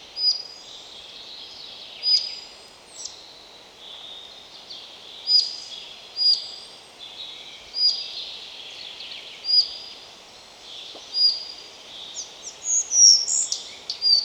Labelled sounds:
Collared Flycatcher (Ficedula albicollis)
- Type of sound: call